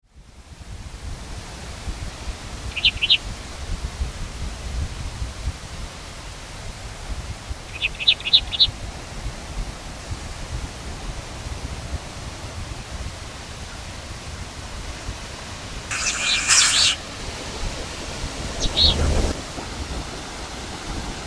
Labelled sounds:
Sombre Tit (Poecile lugubris)
- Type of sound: call, song
- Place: Terassite, Strelcha, Pazardzhik Province, Bulgaria
- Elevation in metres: 600
- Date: 2015-07-11 16:09